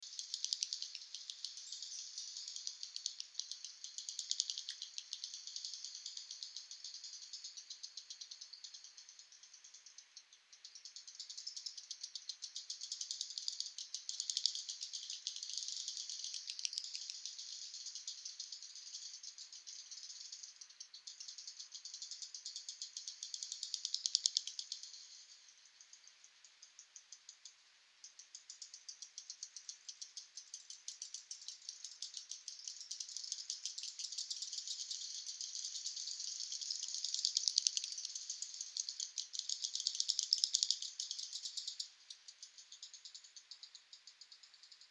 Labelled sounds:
Himalayan Swiftlet (Aerodramus brevirostris)
- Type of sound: call
- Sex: male
- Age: adult
- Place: Yanzi Ya, Hubei Province Shen Nongjia NR, China
- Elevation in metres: 1900
- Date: 2023-05-12 13:10